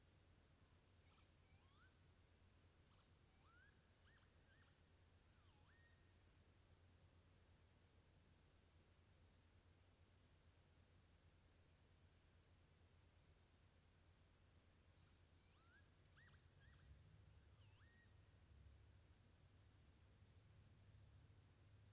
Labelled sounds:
Northern Lapwing (Vanellus vanellus)
- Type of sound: song
- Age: adult
- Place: Kinloch, Isle of Rum, Scotland, United Kingdom
- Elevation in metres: 10
- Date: 2021-03-19 22:27
- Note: Nocturnal display